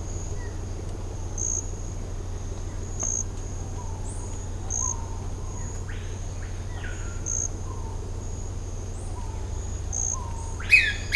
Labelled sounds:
Brownish Twistwing (Cnipodectes subbrunneus)